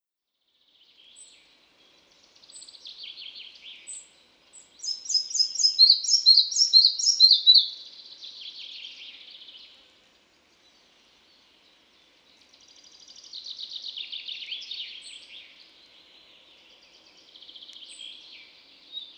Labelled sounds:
Red-breasted Flycatcher (Ficedula parva)
- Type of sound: song
- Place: Stora Tuvan, Umeå, Västerbottens län, Sweden
- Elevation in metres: 0
- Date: 2021-06-17 06:00